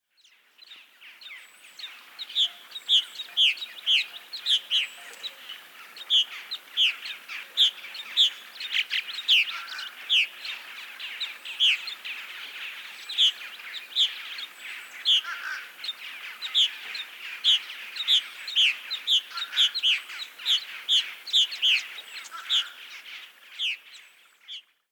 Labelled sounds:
Purple Martin (Progne subis)
- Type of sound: song
- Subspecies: subis
- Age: juvenile
- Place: Skidaway Island, Chatham County, GA USA, United States
- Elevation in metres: 0
- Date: 2020-07-14 07:30
- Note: A single bird congregating with others at the tip of a sailboat mast, recorded at a marina. In the background is a flock of newly fledged Boat-tailed Grackles, a green heron, and the clanging of lines against the masts of other boats